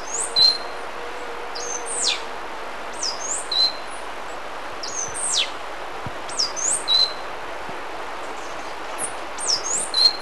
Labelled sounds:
Grey-browed Brushfinch (Arremon assimilis)
- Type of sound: song